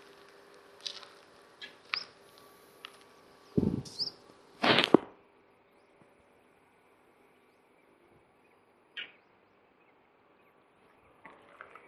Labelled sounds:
Indian Roller (Coracias benghalensis)
- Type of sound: call